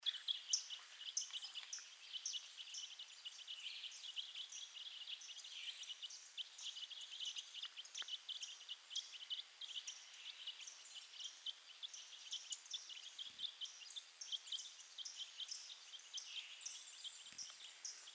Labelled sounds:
Red Crossbill (Loxia curvirostra)
- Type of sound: flight call
- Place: Crest Trail, Chiricahua Mountains, United States
- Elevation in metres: 2600
- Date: 2012-09-04 08:37